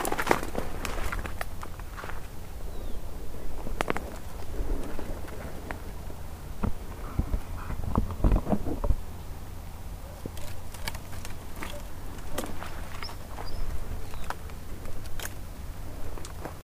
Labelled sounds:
White-winged Black Tyrant (Knipolegus aterrimus)
- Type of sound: song